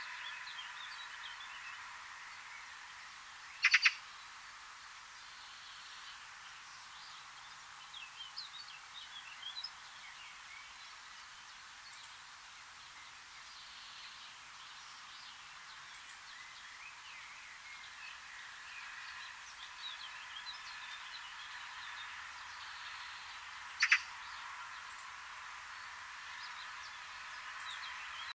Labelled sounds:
Eurasian Magpie (Pica pica)
- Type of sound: call